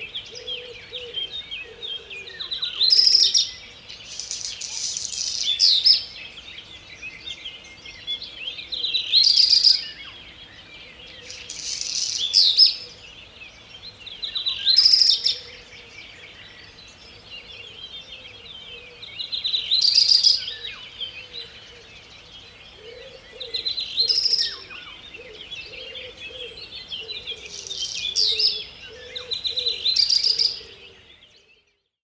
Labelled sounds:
Black Redstart (Phoenicurus ochruros)
- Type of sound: song